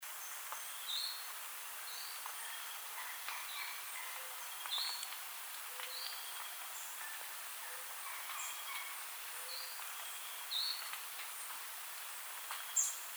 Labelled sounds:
Painted Manakin (Machaeropterus eckelberryi)
- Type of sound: song
- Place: Morro de Calzada, San Martin, Peru
- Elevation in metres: 900
- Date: 2003-08-06 07:30
- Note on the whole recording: Natural vocalizations (after playback after 0:50) from two unseen birds in low-canopy Melastome growth on low ridge on flank of mountain